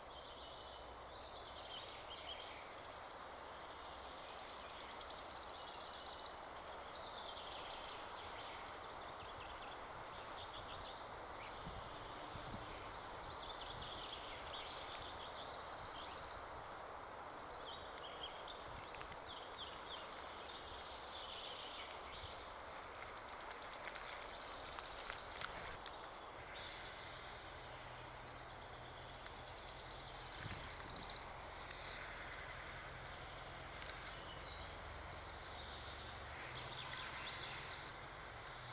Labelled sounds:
Wood Warbler (Phylloscopus sibilatrix)
- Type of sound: song